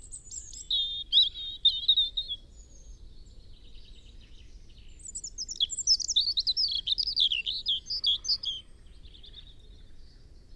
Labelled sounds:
European Robin (Erithacus rubecula)
- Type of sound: song